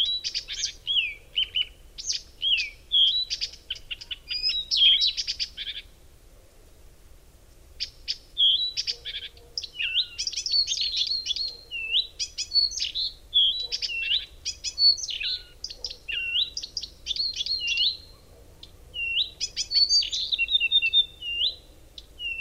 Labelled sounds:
Blyth's Reed Warbler (Acrocephalus dumetorum)